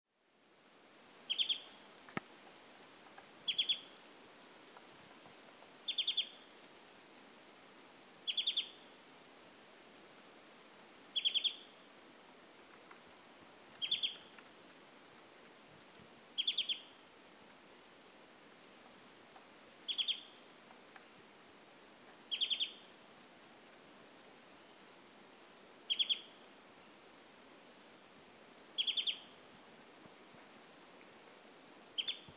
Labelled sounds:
Thick-billed Euphonia (Euphonia laniirostris)
- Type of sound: call, song
- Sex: male
- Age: adult
- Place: Reserva Natural La Ceiba (Zapotillo - Loja) Balsa Real, Ecuador
- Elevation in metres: 460
- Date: 2019-03-15 17:30